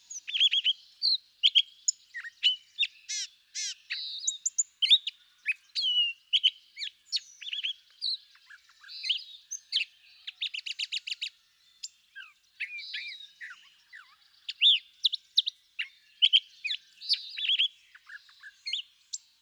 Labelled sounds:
Ocellated Thrasher (Toxostoma ocellatum)